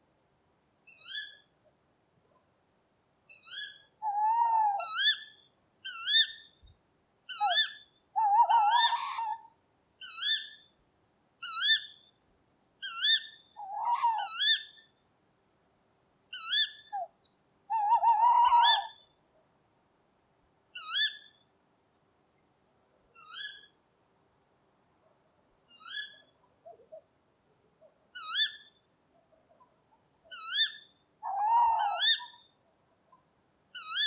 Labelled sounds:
Tawny Owl (Strix aluco)